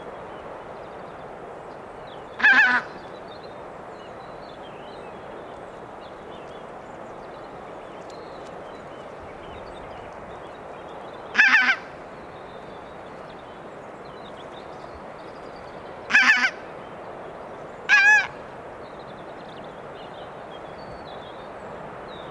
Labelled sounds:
Greater White-fronted Goose (Anser albifrons)
- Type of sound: call
- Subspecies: flavirostris
- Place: Carn Friars Farm, St Mary's, Isles of Scilly, England, United Kingdom
- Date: 2013-03-06 17:14
- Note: Group of 6 birds (all second cal-y spring) foraging in grassy field: same as XC118578, XC123890, XC123891 and XC123892. These birds were flushed by a dog walker and having returned to same field, they became rather vocal, though bouts of calls were rather sporadic and not sustained. Recording unedited other than to remove long periods of silence. The rather loud 'rushing' sound in the background is a combination of wind and sea